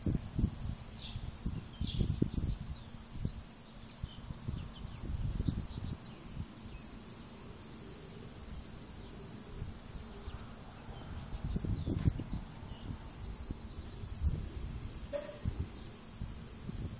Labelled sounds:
Common Linnet (Linaria cannabina)
- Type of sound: song
- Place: Provins, Seine-et-Marne, Île-de-France, France
- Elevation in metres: 90
- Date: 2016-07-11 15:30
- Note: Hi all, Sorry for the bad recording, it was a windy day and the bird was quite remote. You can hear his song in the very background, it's the first time I hear it. It was recorded from a building, in an urban aera. The bird was singing from a garden or a rooftop. Thanks your help!